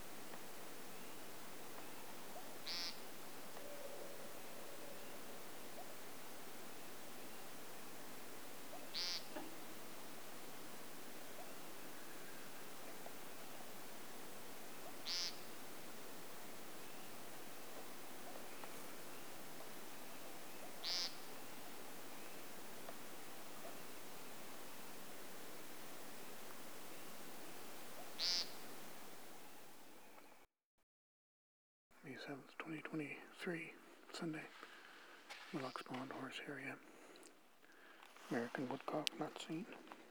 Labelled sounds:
American Woodcock (Scolopax minor)
- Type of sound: call